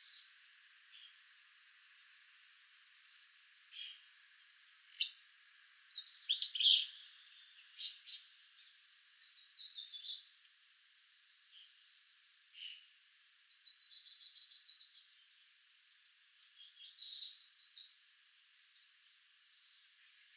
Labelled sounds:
Willow Flycatcher (Empidonax traillii)
- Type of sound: song